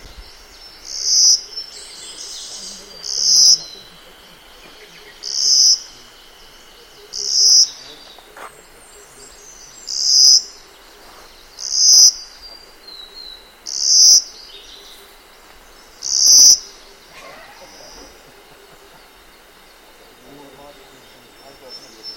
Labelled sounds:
Baikal Bush Warbler (Locustella davidi)
- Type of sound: song
- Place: Foping Nature Reserve, Qinling Mountains, Shaanxi, China
- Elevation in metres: 1600
- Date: 2015-05-27 09:00